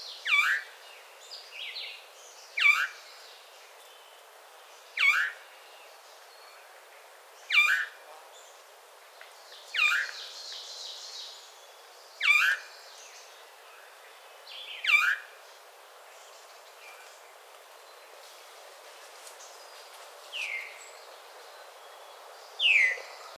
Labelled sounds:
Veery (Catharus fuscescens)